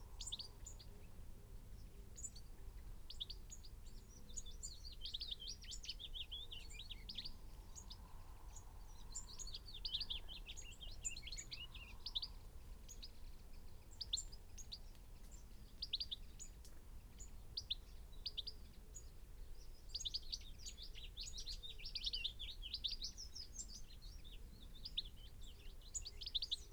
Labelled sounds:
European Goldfinch (Carduelis carduelis)